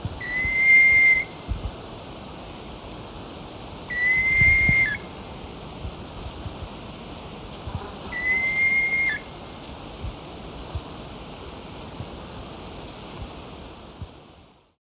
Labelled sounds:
Bicolored Antpitta (Grallaria rufocinerea)
- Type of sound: song